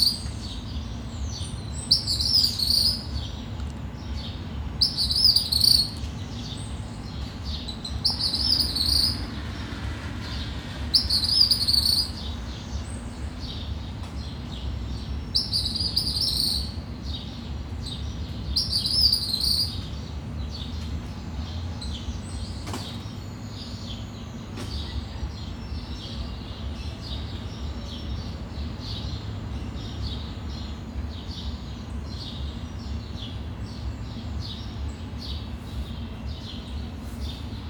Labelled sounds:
Grey Kingbird (Tyrannus dominicensis)